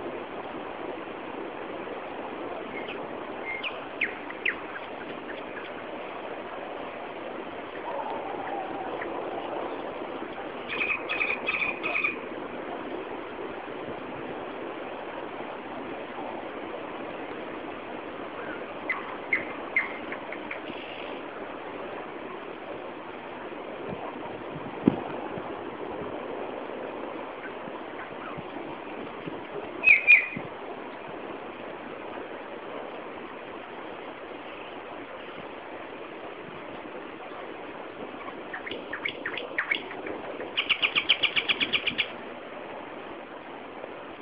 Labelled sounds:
Thrush Nightingale (Luscinia luscinia)
- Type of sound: song